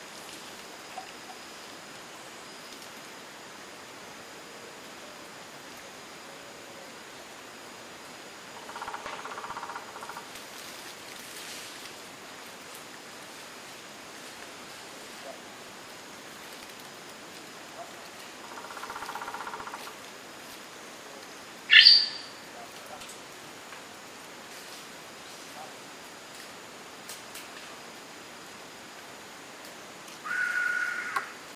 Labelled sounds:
Golden-green Woodpecker (Piculus chrysochloros)